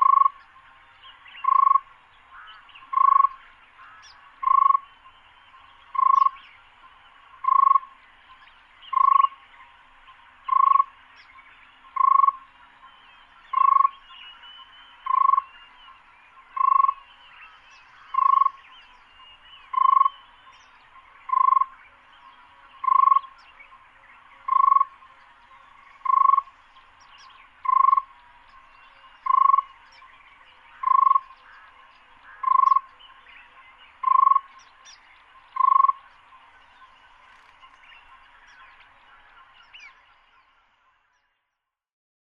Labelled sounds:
Red-rumped Tinkerbird (Pogoniulus atroflavus)